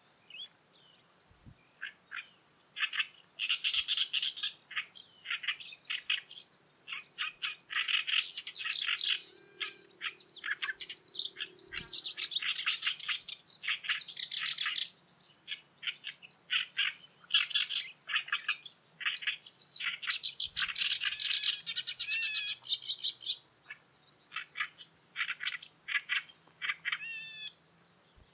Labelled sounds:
Oriental Reed Warbler (Acrocephalus orientalis)
- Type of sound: song